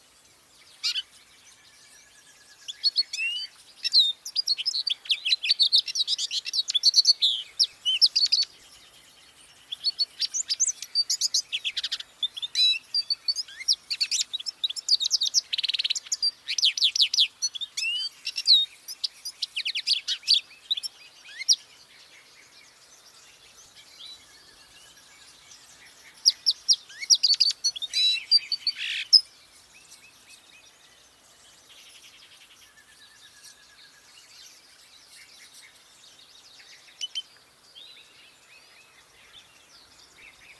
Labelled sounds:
Lawrence's Goldfinch (Spinus lawrencei)